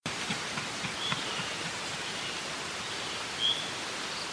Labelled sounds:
White-rumped Vulture (Gyps bengalensis)
- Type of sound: Wingflaps
- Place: Boeng Toal Vulture Restaurant, Cambodia
- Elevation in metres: 110
- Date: 2023-12-19 08:30
- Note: Recorded with my Canon R7X and video converted to MP3. High Pass Filter applied with Audacity Wingflapps when one of them leaving the field flying back to the trees